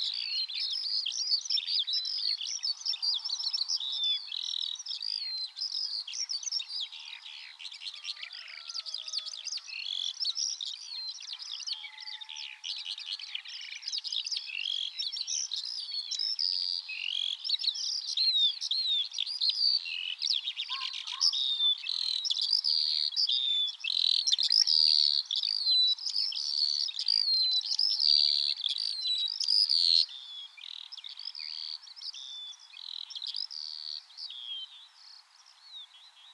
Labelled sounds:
Eurasian Skylark (Alauda arvensis)
- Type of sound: song